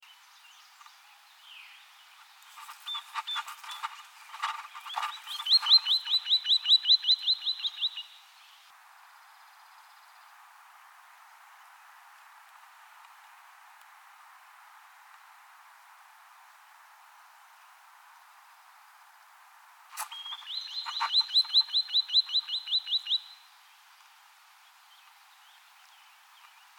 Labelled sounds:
Spotted Sandpiper (Actitis macularius)
- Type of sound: call
- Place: Revelstoke, Columbia-Shuswap, British Columbia, Canada
- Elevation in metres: 440
- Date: 2016-06-01 08:30